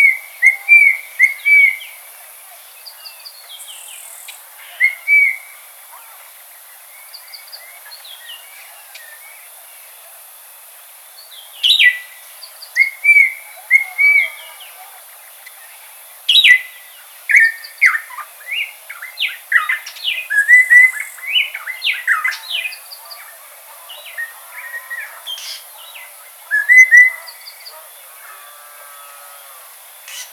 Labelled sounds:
Spotted Palm Thrush (Cichladusa guttata)
- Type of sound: song